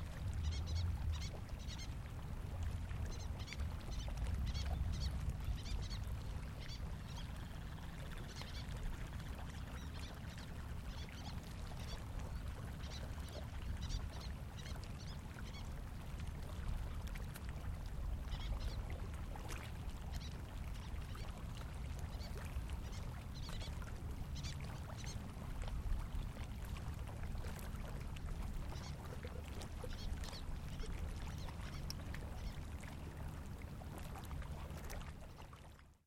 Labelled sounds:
Saunders's Tern (Sternula saundersi)
- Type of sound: song